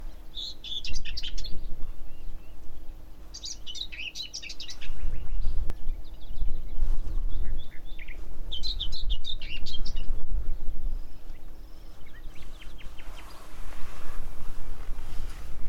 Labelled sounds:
Common Whitethroat (Curruca communis)
- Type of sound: song
- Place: Altmarkkreis Salzwedel (near Klötze), Sachsen-Anhalt, Germany
- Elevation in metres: 60
- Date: 2021-05-03 06:02
- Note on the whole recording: Olympus LS-P2 - recording not modified. In dense bushes